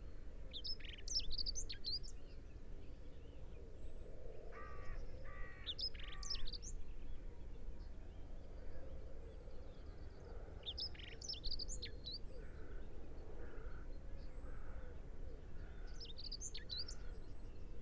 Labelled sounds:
Dunnock (Prunella modularis)
- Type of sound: song